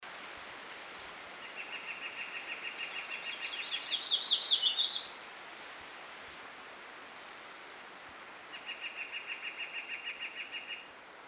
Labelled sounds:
Painted Whitestart (Myioborus pictus)
- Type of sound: song
- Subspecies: pictus
- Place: Madera Canyon, Santa Cruz Co., Arizona, United States
- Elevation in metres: 1500
- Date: 2018-04-12 11:54